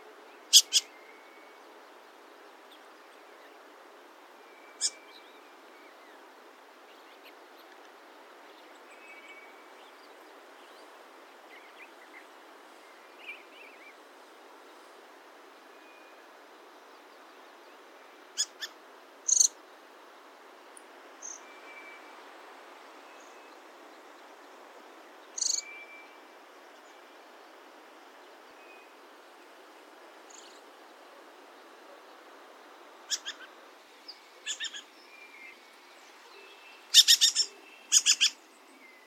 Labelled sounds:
Dusky Thrush (Turdus eunomus)